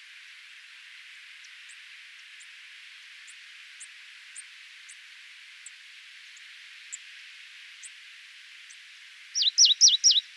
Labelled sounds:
Dusky Warbler (Phylloscopus fuscatus)
- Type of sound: song